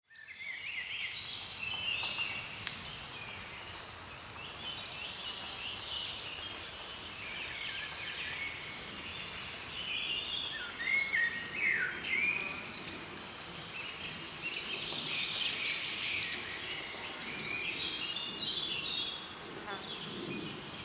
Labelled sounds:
Collared Flycatcher (Ficedula albicollis)
- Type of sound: song
- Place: Naturpark Stromberg-Heuchelberg, Baden-Württemberg, Germany
- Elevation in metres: 380
- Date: 2015-06-05